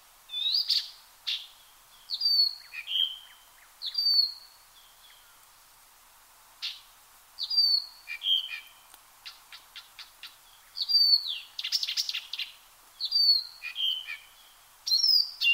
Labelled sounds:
Blyth's Reed Warbler (Acrocephalus dumetorum)